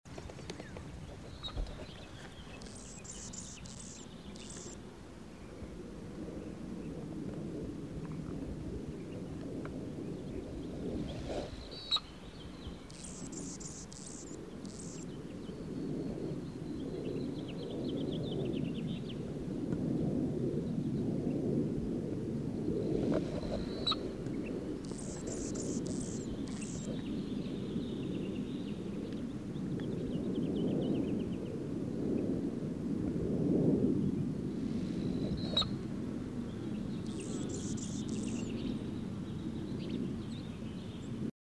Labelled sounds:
Anna's Hummingbird (Calypte anna)
- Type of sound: song
- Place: Rose Mine Valley, San Bernardino Mountains, San Bernardino, California, United States
- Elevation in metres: 2100
- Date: 2001-05-22 07:45
- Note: There are four display dives that you can hear clearly; if you remove the obnoxious jet and amplify the recording greatly, you could hear the song being given right after each display dive (in hovering flight); the song shows up clearly on the spectral display